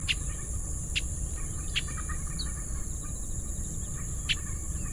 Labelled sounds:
Orchard Oriole (Icterus spurius)
- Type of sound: call
- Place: Cosoleacaque, Veracruz, Mexico
- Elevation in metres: 10
- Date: 2016-08-18 08:30